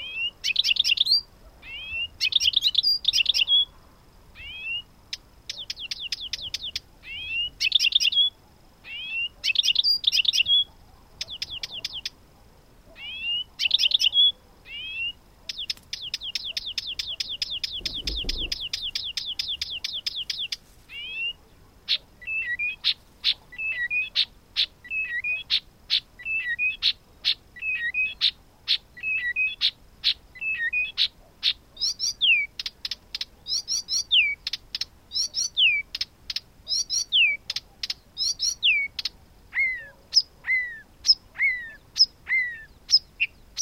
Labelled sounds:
Blyth's Reed Warbler (Acrocephalus dumetorum)
- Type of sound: song